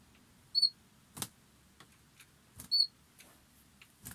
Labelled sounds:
Common Chiffchaff (Phylloscopus collybita)
- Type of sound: bird in hand, call
- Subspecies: tristis
- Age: adult
- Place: Skanör-Falsterbo, Vellinge Municipality, Skåne County, Sweden
- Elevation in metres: 0
- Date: 2021-09-27 07:00
- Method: field recording, in the hand
- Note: Ringed, calling in hand